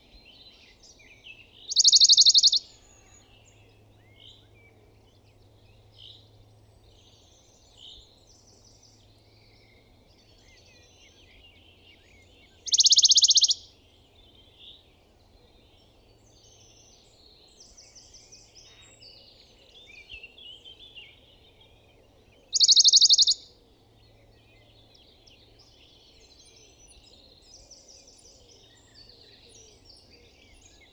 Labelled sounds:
Western Bonelli's Warbler (Phylloscopus bonelli)
- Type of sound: song